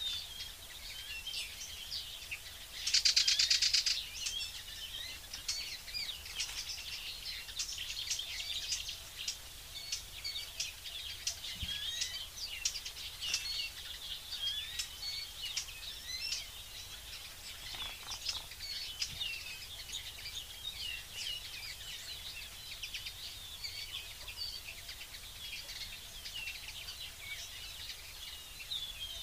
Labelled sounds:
Common Linnet (Linaria cannabina)